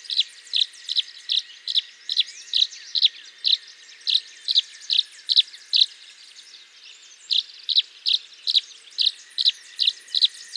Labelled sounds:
Tree Swallow (Tachycineta bicolor)
- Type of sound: call